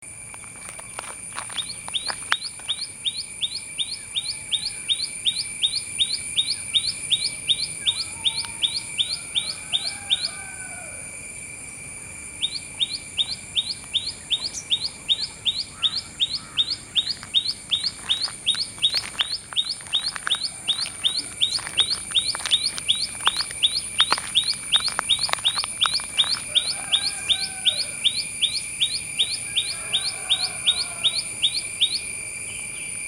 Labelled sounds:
Common Tailorbird (Orthotomus sutorius)
- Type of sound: song
- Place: Manipal, Udupi, Karnataka, India
- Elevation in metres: 100
- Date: 2018-07-04 08:00